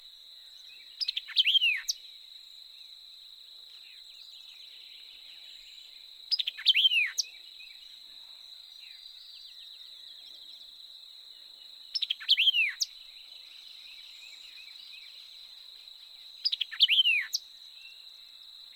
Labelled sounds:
White-eyed Vireo (Vireo griseus)
- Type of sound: song
- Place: Sewanee, Franklin County, Tennessee, United States
- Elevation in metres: 580
- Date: 2007-06-05 05:46